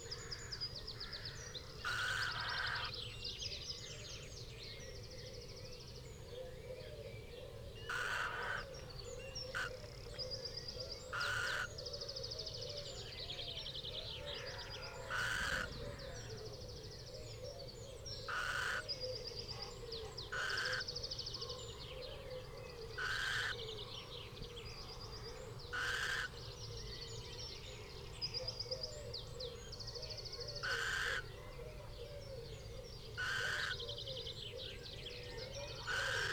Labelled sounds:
Little Owl (Athene noctua)
- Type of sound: call